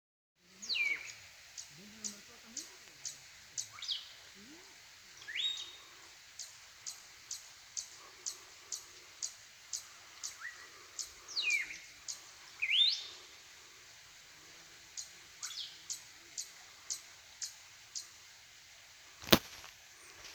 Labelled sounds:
Scrub Blackbird (Dives warczewiczi)
- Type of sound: song
- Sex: male
- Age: adult
- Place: Otuzco, Otuzco, La Libertad, Peru
- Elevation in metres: 2700
- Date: 2020-05-12 07:00